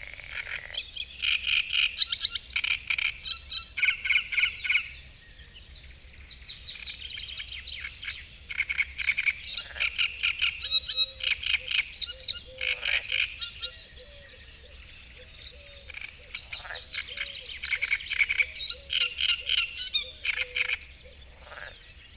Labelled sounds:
Marsh Frog (Pelophylax ridibundus)
- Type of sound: advertisement call